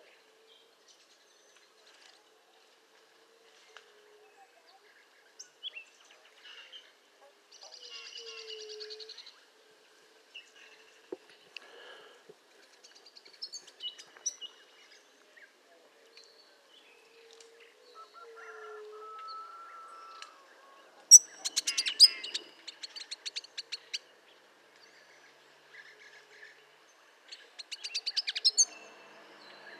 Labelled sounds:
Cinnamon-bellied Saltator (Saltator grandis)
- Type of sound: duet